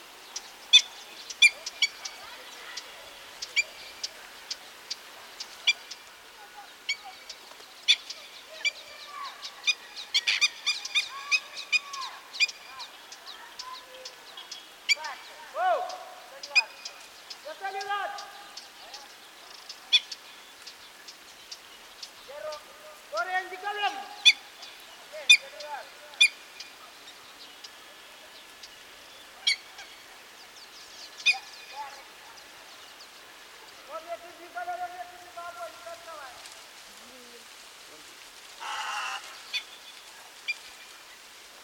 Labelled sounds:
Black-winged Stilt (Himantopus himantopus)
- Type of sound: alarm call, call
- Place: Principal, São Miguel, Cape Verde
- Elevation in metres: 160
- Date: 2022-04-17 11:30